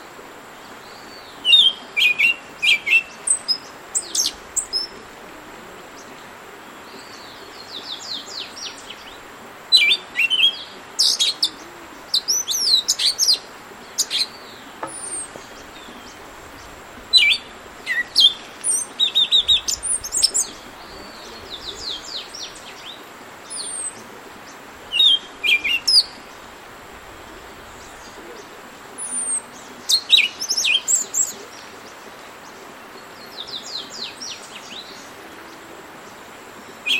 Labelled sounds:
Pale-eyed Thrush (Turdus leucops)
- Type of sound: song
- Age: juvenile
- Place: Suaita, Santander, Colombia
- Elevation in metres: 1600
- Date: 2014-07-02 17:36
- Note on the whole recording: A subadult male? perch on the top of a tree in forest border. Catalog number Suaita1859